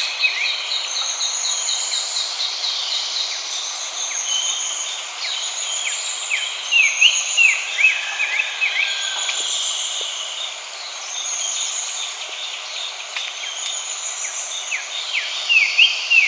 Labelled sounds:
Long-billed Bernieria (Bernieria madagascariensis)
- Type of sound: song